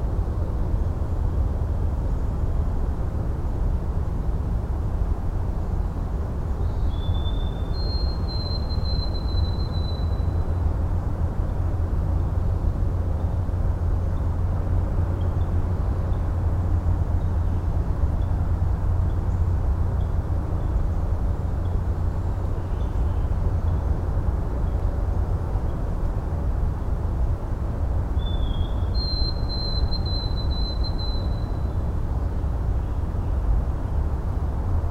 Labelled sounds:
White-throated Sparrow (Zonotrichia albicollis)
- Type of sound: song